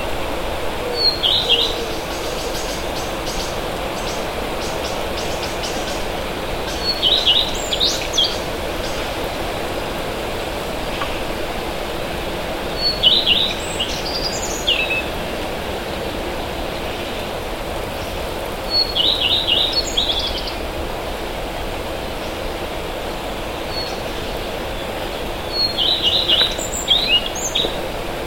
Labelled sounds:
Common Redstart (Phoenicurus phoenicurus)
- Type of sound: song